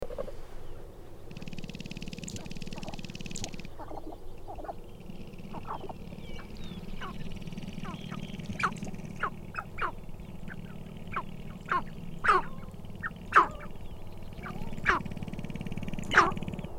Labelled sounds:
Sharp-tailed Grouse (Tympanuchus phasianellus)
- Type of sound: drumming, song
- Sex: male
- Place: Trapper Mine, Moffat Co., Colorado, United States
- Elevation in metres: 1900
- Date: 2015-04-24 05:44